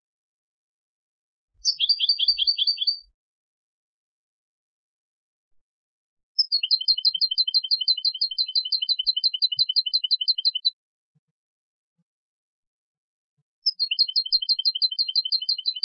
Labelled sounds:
European Goldfinch (Carduelis carduelis)
- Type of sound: song